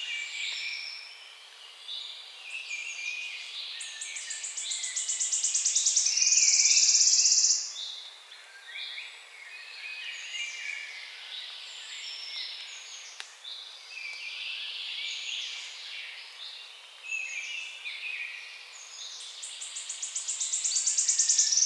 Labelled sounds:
Wood Warbler (Phylloscopus sibilatrix)
- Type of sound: song